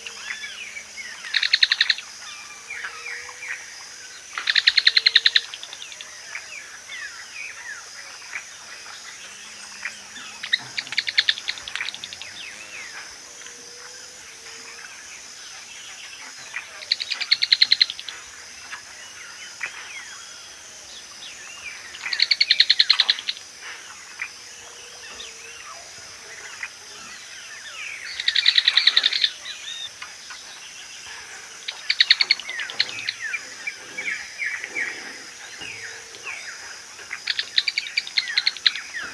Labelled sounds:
Yellow-chinned Spinetail (Certhiaxis cinnamomeus)
- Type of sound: call